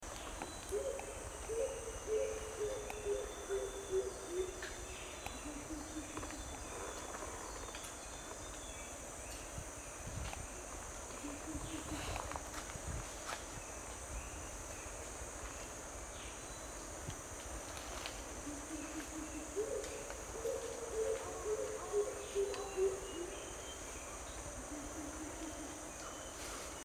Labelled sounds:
Ivory-billed Coucal (Centropus menbeki)
- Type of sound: song
- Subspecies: menbeki
- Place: Vanapa River area, Central Province, Papua New Guinea
- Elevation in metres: 30
- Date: 1996-08-02
- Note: Reference: NG1: 17:40-18:10